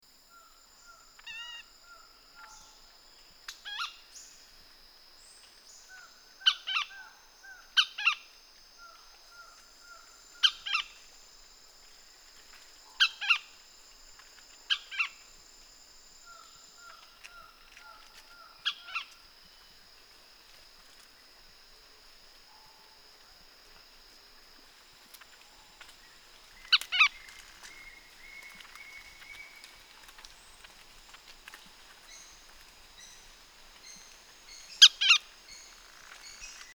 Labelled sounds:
Ruddy Spinetail (Synallaxis rutilans)
- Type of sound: call, song
- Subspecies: amazonica
- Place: Peru Explorer's Inn, Tambopata, Peru
- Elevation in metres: 150
- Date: 2011-04-09 17:00